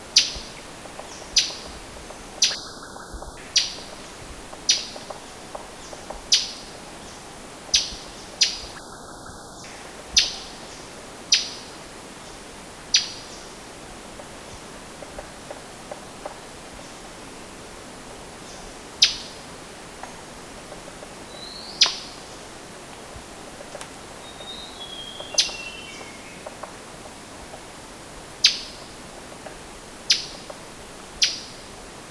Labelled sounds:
Evergreen Forest Warbler (Bradypterus lopezi)
- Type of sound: call